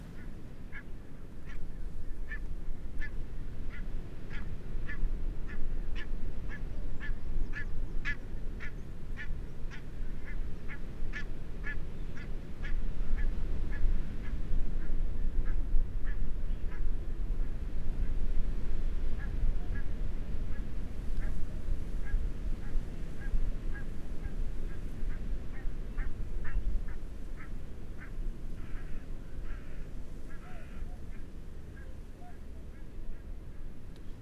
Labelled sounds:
Barnacle Goose (Branta leucopsis)
- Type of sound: call, flight call
- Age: adult
- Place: Ruthwell, Dumfries and Galloway, Scotland, United Kingdom
- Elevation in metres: 10
- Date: 2022-02-03 07:30